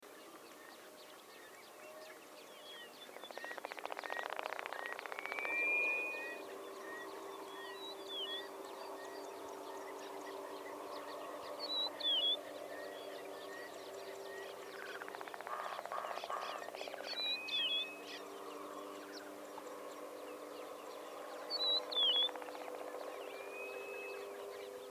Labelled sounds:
Eastern Clapper Lark (Mirafra fasciolata)
- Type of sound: song
- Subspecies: fasciolata
- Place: Faan Meintjes Nature Reserve (near Klerksdorp), Southern DC, North West, South Africa
- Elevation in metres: 1400
- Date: 2019-10-28 06:06